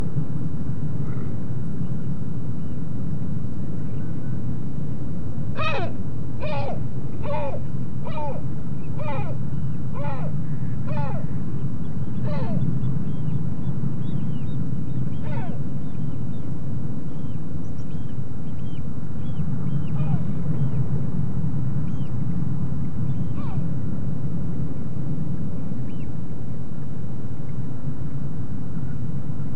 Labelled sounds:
Great Black-backed Gull (Larus marinus)
- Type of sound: flight call
- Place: Tacumshane, Wexford, County Wexford, Ireland
- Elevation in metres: 0
- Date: 2022-01-07 08:00